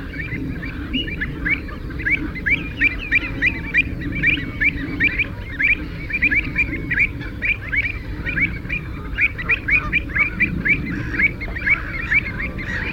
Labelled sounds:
Pied Avocet (Recurvirostra avosetta)